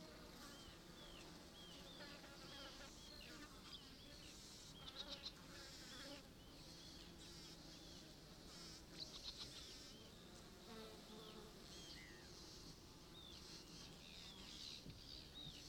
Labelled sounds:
Arctic Tern (Sterna paradisaea)